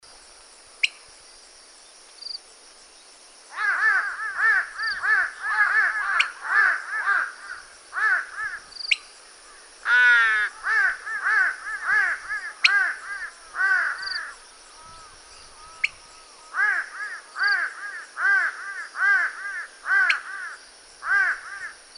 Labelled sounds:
Okinawa Woodpecker (Dendrocopos noguchii)
- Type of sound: call
- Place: 国頭村, 国頭郡, 沖縄県, Japan
- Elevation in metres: 90
- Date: 2003-07-16 13:18
- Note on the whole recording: Lb Crow very much in competition